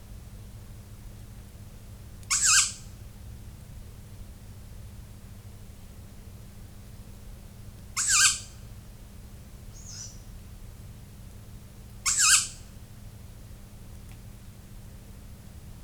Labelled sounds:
Tawny Owl (Strix aluco)
- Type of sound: begging call